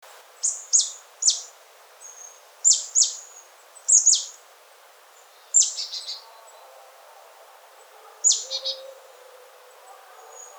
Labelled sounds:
Marsh Tit (Poecile palustris)
- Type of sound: call
- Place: Augsburg, Siebentischwald, east of past Behringer Hof, Germany
- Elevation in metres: 500
- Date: 2017-07-23 11:30
- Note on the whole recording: in mixed forest -- sound was trapped ...habi:'TANNE1-REWE' ....Common Firecrest: sii-sii call at 3:08 & begging call-juvenile at 3:24+3:28+3:31 ----- i tryed to record sound of moult-time in the wood ...i fastened for that 4 days my recorder at a low branch of a spruce (the wind in the tree is sometimes stronger to hear, sorry) > when i was at this place at 22.07.17 morning... nearly the only birds i heard, were juv. Phylloscopus collybita with their adults - and there was strong calm of birds in the forest. -- ....but when my recorder was alone in this habitat we hear quiet a lot of birds --and when in this seldom entered place... were people these days... the birds stopped singing and calling immediately for 1 hour and longer! ....>>> generally noted to moult: "The birds stop singing. Most birds already did, or sing infrequent. ---- Mating, nesting, breeding, feeding, caring. Exhausted. --- Renew worn plumage. --- Moult, fattening up for migration or the coming winter. ----- No need, no energy, no time to sing. Apart from silence, the only new sounds this time of year are those of juveniles and of some birds already returning from up north"